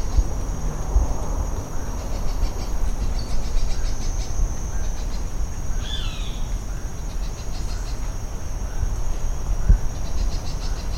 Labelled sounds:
Guayaquil Woodpecker (Campephilus gayaquilensis)
- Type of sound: alarm call